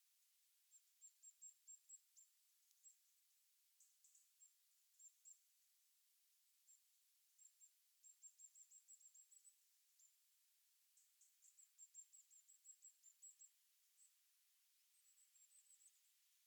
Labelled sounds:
Common Firecrest (Regulus ignicapilla)
- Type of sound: call, song
- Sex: male
- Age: adult
- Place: Saint-Pierre-Quiberon, Morbihan, Bretagne, France
- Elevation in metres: 10
- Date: 2019-11-01 16:53
- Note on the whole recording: A male firecrest is calling in front of me, at less than 3 meters. He stay in the same tree, in the same place for 10 minutes, constantly calling and finally goes. High pass at 3500hz and 12dB, +2dB